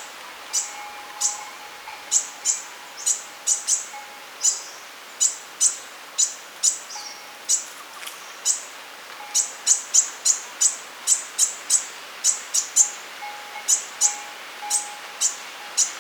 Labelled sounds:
Black-throated Sunbird (Aethopyga saturata)
- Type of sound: call